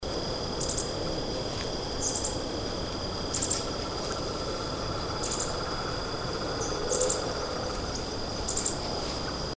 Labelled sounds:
Sharp-tailed Streamcreeper (Lochmias nematura)
- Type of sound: song
- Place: EExp. Tupi - Piracicaba, SP, Brazil
- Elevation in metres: 547